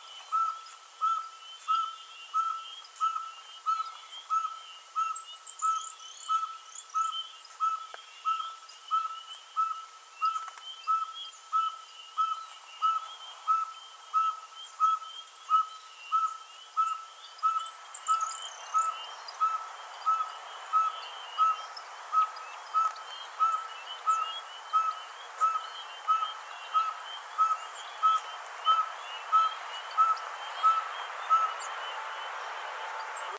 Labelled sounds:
Yungas Pygmy Owl (Glaucidium bolivianum)
- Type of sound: song